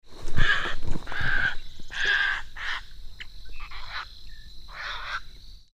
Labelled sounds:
Little Blue Heron (Egretta caerulea)
- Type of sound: call
- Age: adult
- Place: Ochopee, Collier County, Florida, United States
- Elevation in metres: 0
- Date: 2022-02-26 07:20